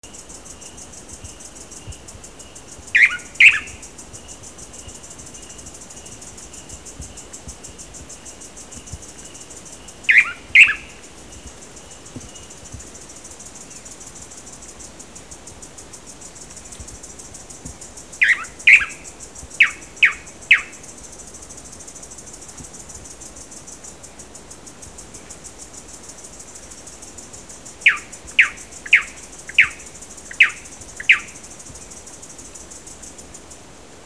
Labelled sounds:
Blue Manakin (Chiroxiphia caudata)
- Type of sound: call
- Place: Termas de Jurema, Parana, Brazil
- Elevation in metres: 420
- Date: 2006-12-28 00:34